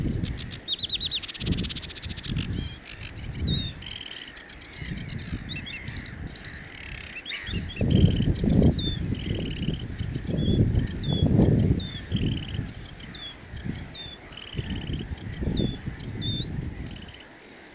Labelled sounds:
Sedge Warbler (Acrocephalus schoenobaenus)
- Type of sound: song
- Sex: male
- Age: adult
- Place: Onlanden, Eelderdiepje, Netherlands
- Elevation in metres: 0
- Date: 2022-04-23 15:30
- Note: Olympus LS-12 + Sennheiser ME66